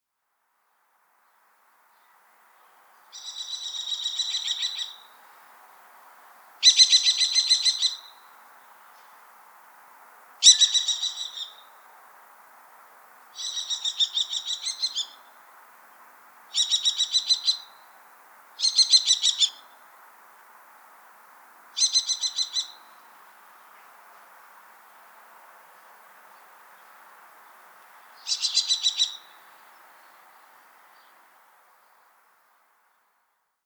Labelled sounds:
Common Kestrel (Falco tinnunculus)
- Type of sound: call, flight call
- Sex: male
- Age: adult
- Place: Ida Gerhard, Netherlands
- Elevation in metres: 10
- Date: 2022-09-28 07:41